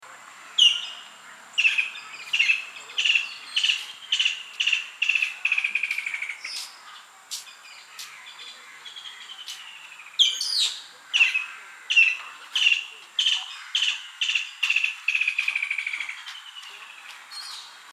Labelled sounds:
Mangrove Kingfisher (Halcyon senegaloides)
- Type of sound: song
- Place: Wete, North Pemba Region, Tanzania
- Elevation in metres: 10
- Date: 2017-10-21 07:55